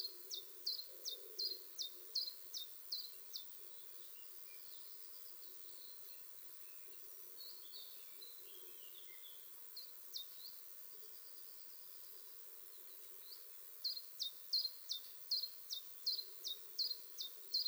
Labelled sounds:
Common Chiffchaff (Phylloscopus collybita)